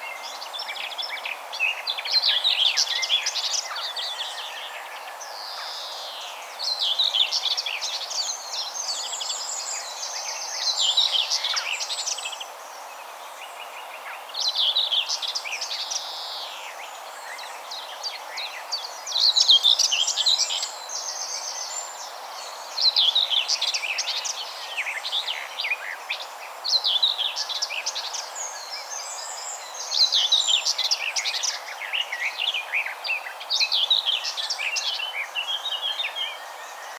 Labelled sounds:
Common Whitethroat (Curruca communis)
- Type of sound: song